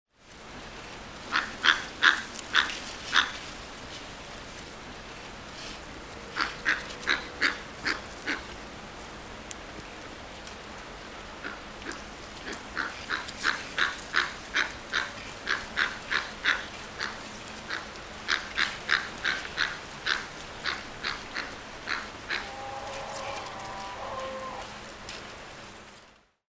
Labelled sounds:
Little Blue Heron (Egretta caerulea)
- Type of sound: call
- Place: River Lakes Conservation Area near Viera, Brevard Co, Florida, United States
- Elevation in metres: 0
- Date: 2018-11-29 06:47
- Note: agitated adult in canal